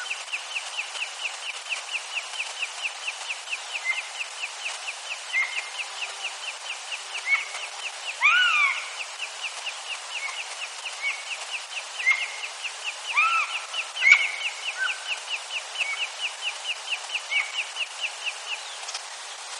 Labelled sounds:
Canada Jay (Perisoreus canadensis)
- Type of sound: call